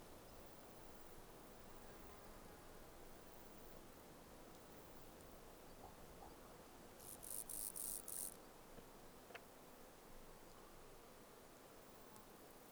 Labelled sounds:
Nymph-like Grasshopper (Chorthippus pulloides)
- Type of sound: calling song
- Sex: male
- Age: adult
- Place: Mt. Chelmos ski center, loc.1, Greece
- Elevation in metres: 1750
- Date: 2011-09-08 00:37